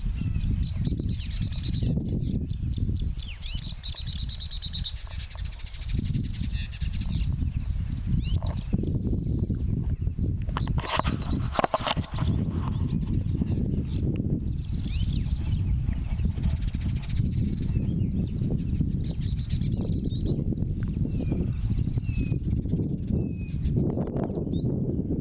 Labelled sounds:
Village Indigobird (Vidua chalybeata)
- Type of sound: call